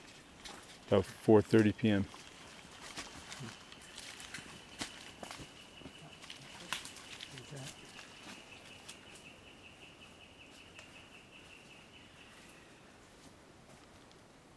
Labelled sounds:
Ruddy Woodcreeper (Dendrocincla homochroa)
- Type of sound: song
- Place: Reserva El Jaguar, Jinotega, Nicaragua
- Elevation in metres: 1300
- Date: 2017-03-06 16:30